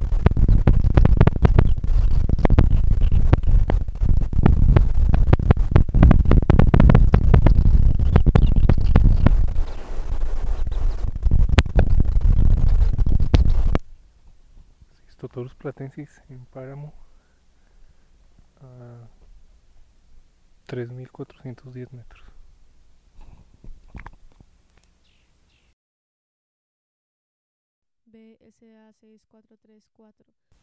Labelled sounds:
Grass Wren (Cistothorus platensis)